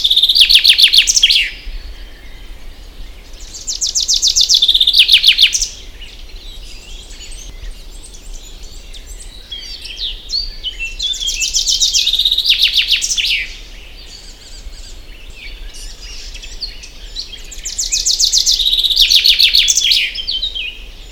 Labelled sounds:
Common Chaffinch (Fringilla coelebs)
- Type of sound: song